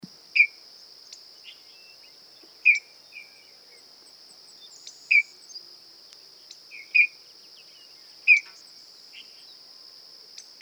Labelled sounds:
Western Meadowlark (Sturnella neglecta)
- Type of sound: call, song
- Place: Madera, Madera, Chihuahua, Mexico
- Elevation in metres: 2000
- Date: 2013-08-11 07:35
- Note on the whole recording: calling bird is different from the singing bird (Individual no 7) in the foreground (and, obviously, the background, too)